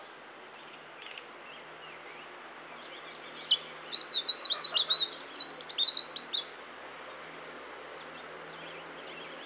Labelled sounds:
Verditer Flycatcher (Eumyias thalassinus)
- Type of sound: song
- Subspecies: thalassinus
- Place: Floral Breeze hotel, Kanpetlet, Myanmar
- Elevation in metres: 1850
- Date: 2020-03-08 06:41
- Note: The same bird in XC696530. Unattended recorder on hotel balcony